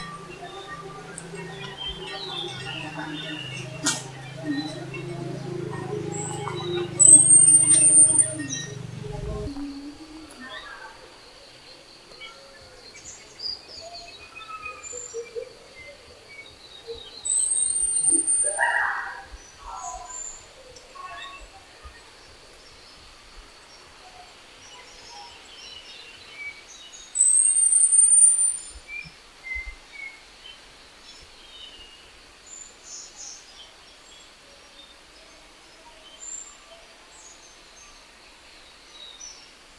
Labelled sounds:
Timor Stubtail (Urosphena subulata)
- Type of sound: song
- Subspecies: subulata
- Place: camplong Timor, Indonesia
- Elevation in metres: 110
- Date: 2015-06-20 08:30